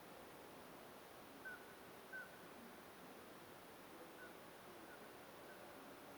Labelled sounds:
Common Scoter (Melanitta nigra)
- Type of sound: nocturnal flight call
- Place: Merville-Franceville-Plage, Calvados, Normandie, France
- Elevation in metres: 10
- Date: 2020-11-09 21:55